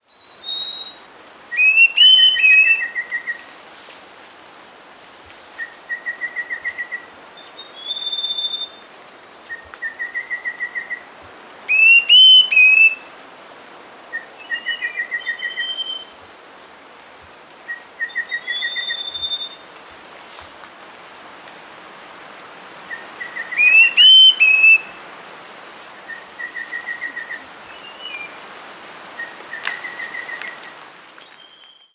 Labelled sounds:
Spot-necked Babbler (Stachyris strialata)
- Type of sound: song
- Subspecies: umbrosa
- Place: Sumatra, Kabupaten Dairi, Sumatera Utara, Indonesia
- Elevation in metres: 1700
- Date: 2019-09-15 07:30